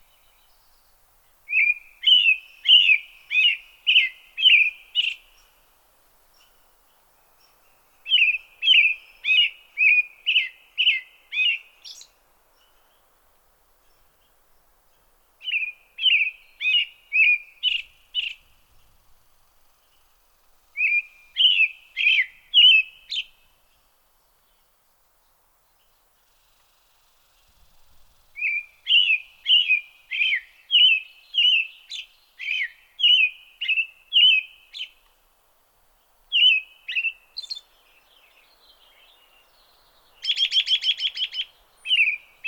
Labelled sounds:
American Robin (Turdus migratorius)
- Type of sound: song
- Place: Togwotee Pass, E of Grand Teton NP, Wyoming, United States
- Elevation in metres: 2845
- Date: 2007-06-11 09:01